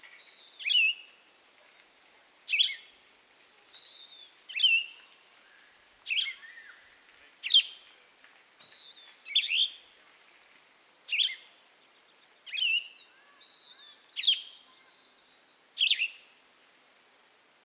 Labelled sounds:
Plumbeous Vireo (Vireo plumbeus)
- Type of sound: song
- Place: Boulder, Boulder County, Colorado, United States
- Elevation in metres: 2000
- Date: 2018-06-12 11:17
- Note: A Plumbeous Vireo sings from a ponderosa pine near the parking area